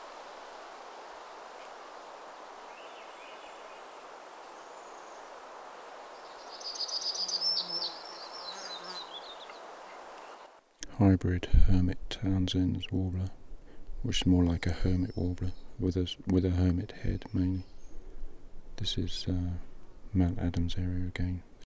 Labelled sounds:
Hermit Warbler (Setophaga occidentalis)
- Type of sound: song